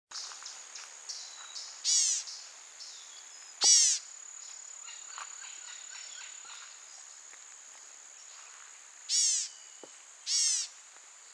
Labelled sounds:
Black-capped Gnatcatcher (Polioptila nigriceps)
- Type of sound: call
- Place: SW Patagonia, Arizona, United States
- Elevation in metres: 1200
- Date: 2012-08-25 07:30
- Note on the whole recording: Natural vocalizations from two individuals. One seen well, presumed female, was molting tail, but showed a long bill, obvious white eyering, slight brown tinge in wing; seemed to be the bird that was doing most of the vocalizations. The second bird had a black crown that descending below eye, white crescent below eye, and showed extensive white outer rectrices; was chasing the first bird. Foraging in Prosopis on slope of canyon before descending into Celtis by Populus-dominated woodland along creek